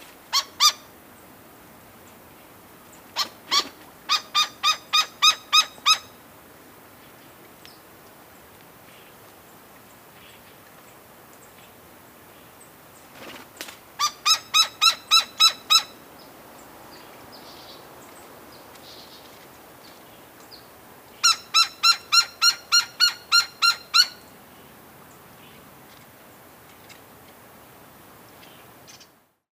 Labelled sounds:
Gila Woodpecker (Melanerpes uropygialis)
- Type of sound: call